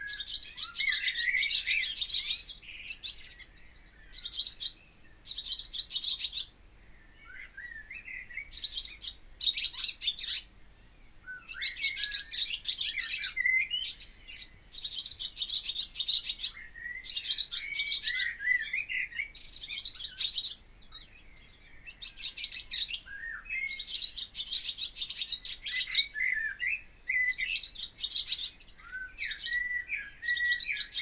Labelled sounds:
Barn Swallow (Hirundo rustica)
- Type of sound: song